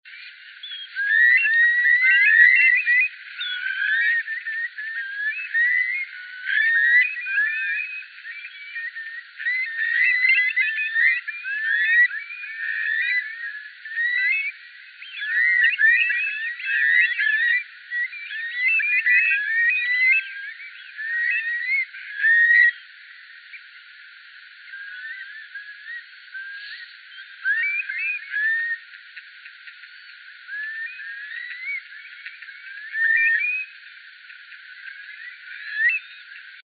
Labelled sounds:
Eurasian Curlew (Numenius arquata)
- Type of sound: call
- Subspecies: arquata
- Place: Cresswell Pond, Northumberland, United Kingdom
- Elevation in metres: 4
- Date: 2010-11-28 15:30